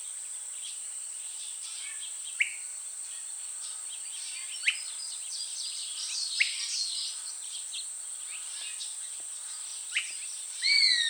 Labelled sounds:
Brown-crested Flycatcher (Myiarchus tyrannulus)
- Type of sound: call